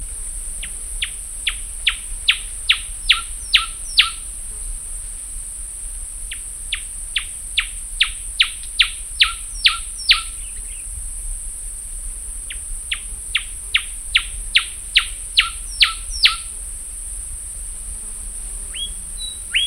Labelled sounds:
Rusty-breasted Whistler (Pachycephala fulvotincta)
- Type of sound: song
- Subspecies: javana
- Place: Sumbermalang, Kabupaten Situbondo, Jawa Timur, Indonesia
- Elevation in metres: 1400
- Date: 1989-07-02 12:20